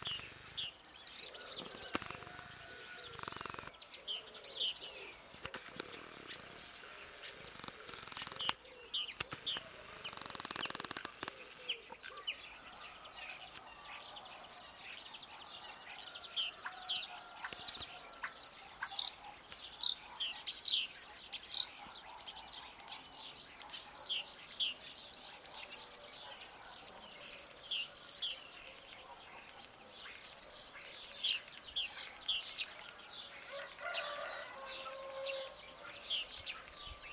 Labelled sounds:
Great Tit (Parus major)
- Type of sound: song